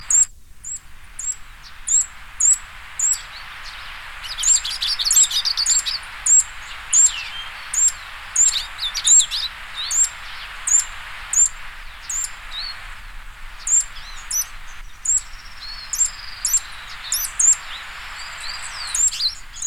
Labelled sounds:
Brown-capped Tit-Spinetail (Leptasthenura fuliginiceps)
- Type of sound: call
- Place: Cochabamba area, Bolivia
- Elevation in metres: 2500
- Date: 1994-12-28 10:00
- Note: ID certainty 90%. (Archiv. tape 26 side B track 22 seq. A)